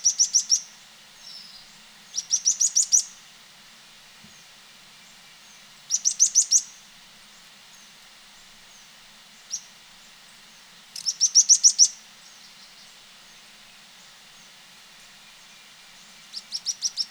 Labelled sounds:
Streaked Xenops (Xenops rutilans)
- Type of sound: canto